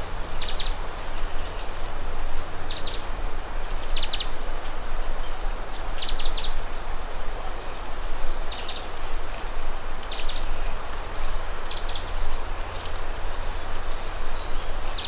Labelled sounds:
Chestnut-backed Chickadee (Poecile rufescens)
- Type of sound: call